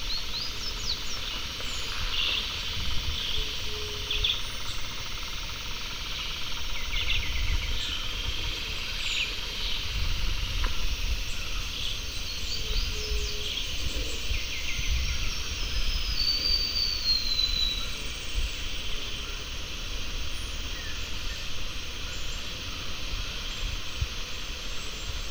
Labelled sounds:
Black-and-white Hawk-Eagle (Spizaetus melanoleucus)
- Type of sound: song